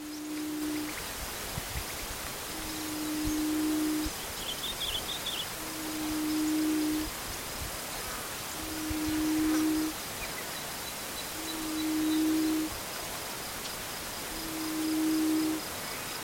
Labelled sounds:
Common Buttonquail (Turnix sylvaticus)
- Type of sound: call
- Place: Somerset East, Western District, Eastern Cape, South Africa
- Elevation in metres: 700
- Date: 2018-04-05 08:30